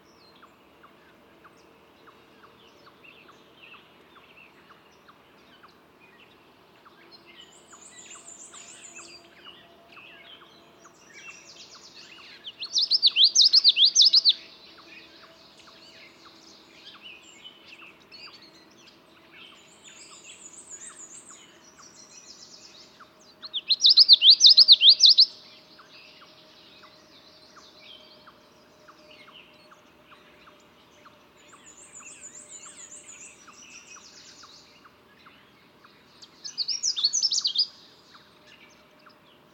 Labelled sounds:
Canada Warbler (Cardellina canadensis)
- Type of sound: song